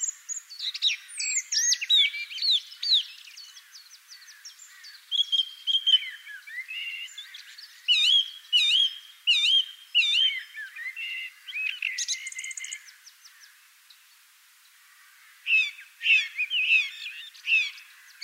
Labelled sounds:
Song Thrush (Turdus philomelos)
- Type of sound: song